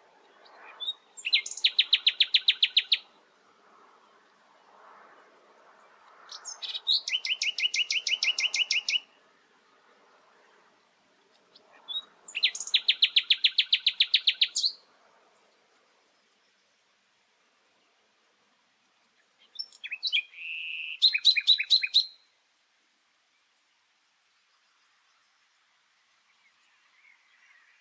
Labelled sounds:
Common Nightingale (Luscinia megarhynchos)
- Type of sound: song